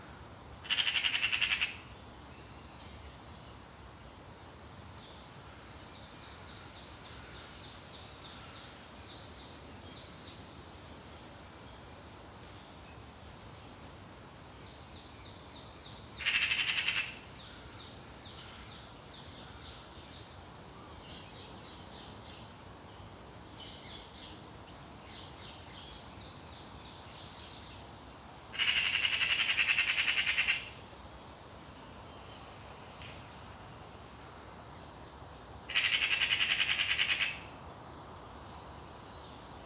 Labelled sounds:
Eurasian Magpie (Pica pica)
- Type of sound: call
- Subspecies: pica
- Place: London Borough of Richmond upon Thames (near London), Greater London, England, United Kingdom
- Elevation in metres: 10
- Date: 2023-06-21 06:33